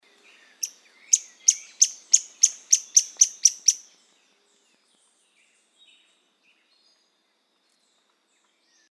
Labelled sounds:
Ochre-breasted Foliage-gleaner (Anabacerthia lichtensteini)
- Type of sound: song
- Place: Balbina forest, Bandeira, MG, Brazil
- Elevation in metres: 730
- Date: 2007-09-23 07:56
- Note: A short, spontaneous song